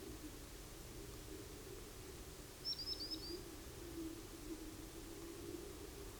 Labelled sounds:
Common Sandpiper (Actitis hypoleucos)
- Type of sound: nocturnal flight call
- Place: Tjele, Viborg Municipality, Central Denmark Region, Denmark
- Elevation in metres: 10
- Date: 2023-07-08 02:00